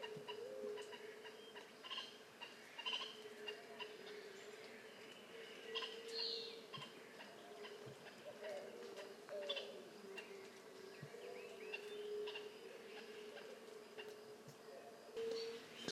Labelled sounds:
Pale-billed Woodpecker (Campephilus guatemalensis)